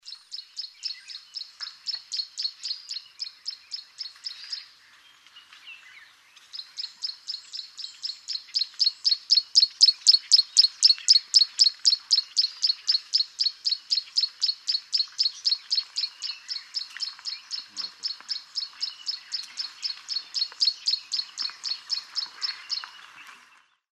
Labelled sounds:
Tawny-flanked Prinia (Prinia subflava)
- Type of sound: song
- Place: St Lucia area, Kwazulu-Natal, South Africa
- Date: 2014-11-02 07:00